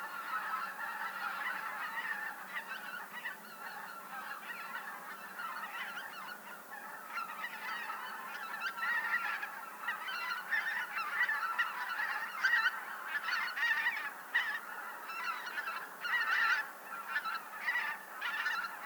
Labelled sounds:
Greater White-fronted Goose (Anser albifrons)